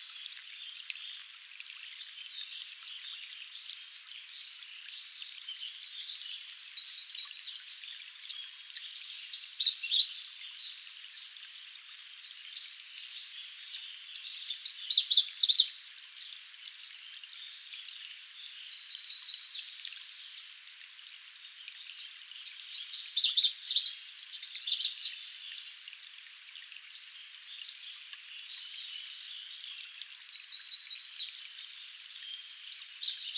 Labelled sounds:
Canada Warbler (Cardellina canadensis)
- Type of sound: song